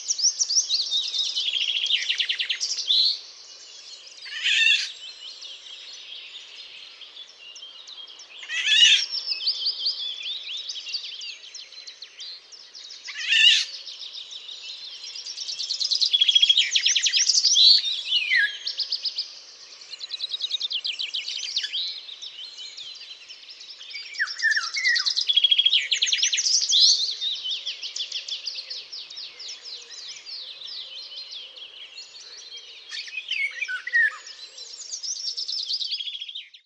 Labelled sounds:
Eurasian Golden Oriole (Oriolus oriolus)